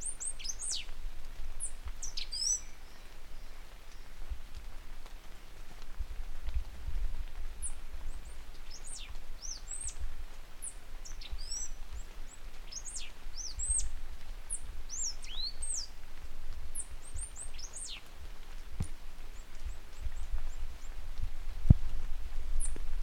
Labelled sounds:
Grey-browed Brushfinch (Arremon assimilis)